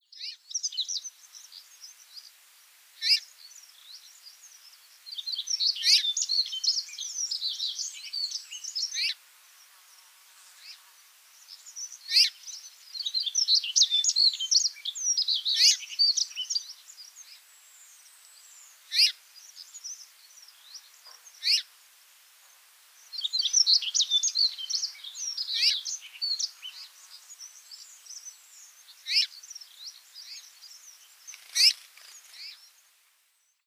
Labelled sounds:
Red-mantled Rosefinch (Carpodacus rhodochlamys)
- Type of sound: call
- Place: Ili-Alatau national park, Almaty province, Kazakhstan
- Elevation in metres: 2400
- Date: 2011-05-15 09:00